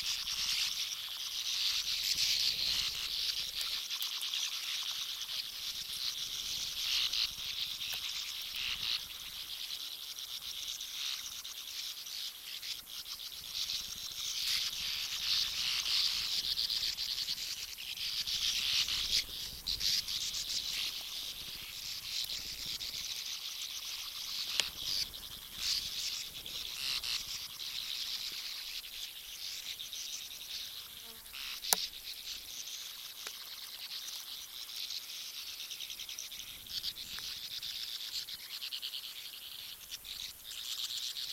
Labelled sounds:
Sand Martin (Riparia riparia)